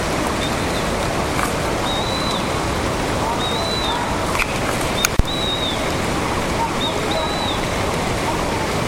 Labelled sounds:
Blyth's Hawk-Eagle (Nisaetus alboniger)
- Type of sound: song
- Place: Poring Hot Springs, Sabah, Borneo, Malaysia
- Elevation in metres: 460
- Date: 2012-12-01 10:30
- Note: soaring adult